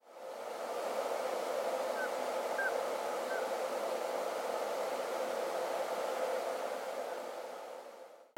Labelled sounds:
Common Scoter (Melanitta nigra)
- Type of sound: flight call
- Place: Bekemaheerd, Groningen, Groningen, Netherlands
- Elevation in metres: 0
- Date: 2019-10-04 00:30